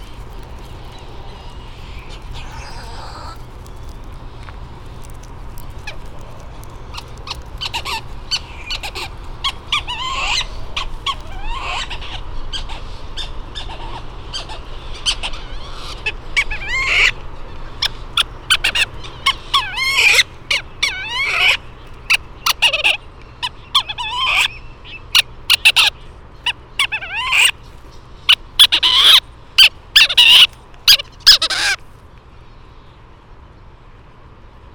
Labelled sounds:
Bonin Petrel (Pterodroma hypoleuca)